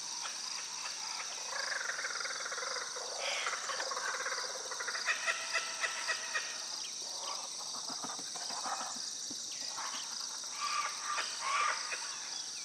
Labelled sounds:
Laughing Kookaburra (Dacelo novaeguineae)